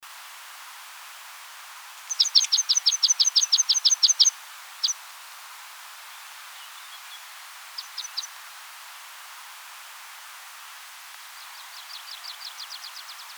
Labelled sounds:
Meadow Pipit (Anthus pratensis)
- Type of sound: song
- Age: adult
- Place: Stilleking, Lüdenscheid, Germany
- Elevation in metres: 400
- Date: 2019-05-23 11:00
- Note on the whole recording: Editing: High-pass filter, some amplification. Recorder: Olympus LS-12 Microphone: Audio-Technica ATR 6550 shotgun